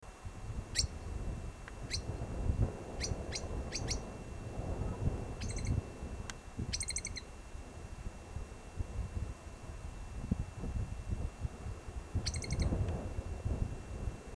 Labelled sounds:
Henderson's Ground Jay (Podoces hendersoni)
- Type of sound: alarm call
- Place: Haixi, Qinghai, China
- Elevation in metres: 3100
- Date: 2005-08-04 10:00
- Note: Calling from a fence post